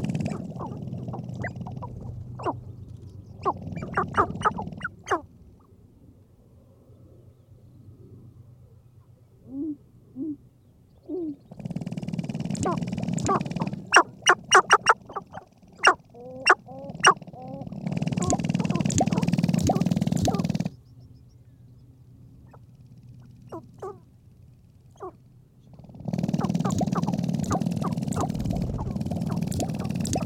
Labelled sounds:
Sharp-tailed Grouse (Tympanuchus phasianellus)
- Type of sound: song